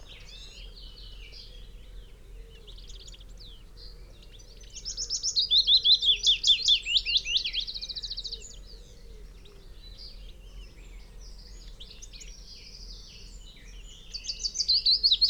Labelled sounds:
Willow Warbler (Phylloscopus trochilus)
- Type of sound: song